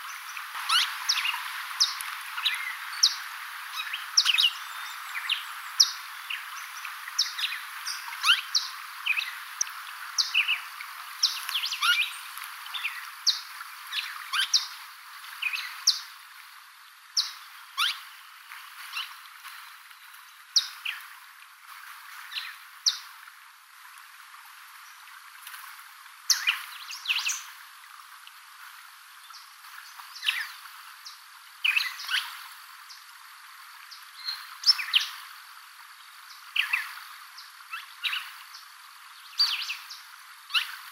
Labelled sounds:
Red-crested Cardinal (Paroaria coronata)
- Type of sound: song
- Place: Cerro Colorado, Tulumba, Córdoba, Argentina
- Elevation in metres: 500
- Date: 2023-08-06 10:30